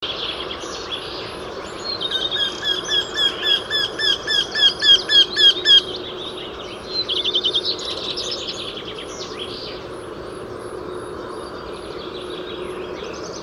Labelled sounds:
Eurasian Wryneck (Jynx torquilla)
- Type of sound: song
- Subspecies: torquilla
- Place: Puntbeek, Losser, Overijssel, Netherlands
- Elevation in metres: 40
- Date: 2017-05-17 06:52